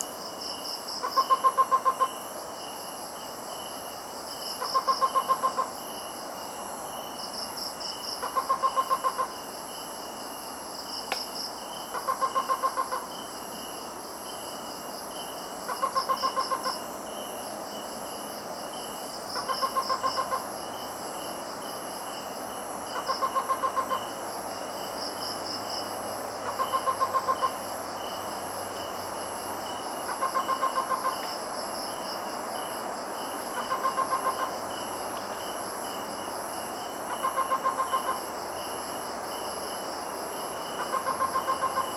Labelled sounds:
Red-legged Crake (Rallina fasciata)
- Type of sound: call